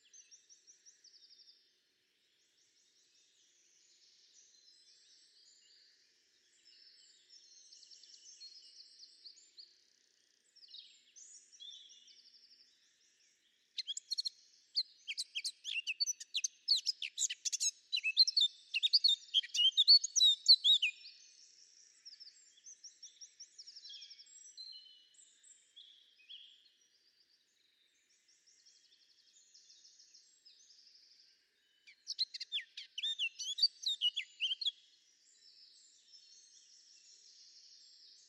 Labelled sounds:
Eurasian Blackcap (Sylvia atricapilla)